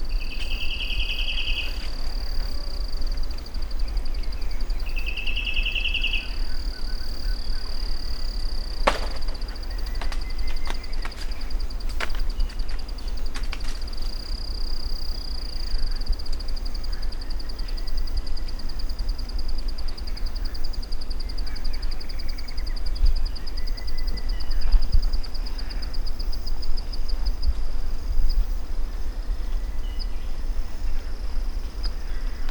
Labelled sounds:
Trilling Gnatwren (Ramphocaenus melanurus)
- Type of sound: song